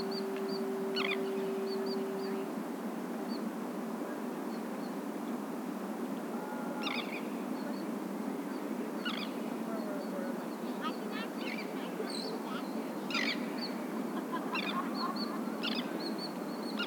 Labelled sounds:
Elegant Tern (Thalasseus elegans)
- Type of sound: call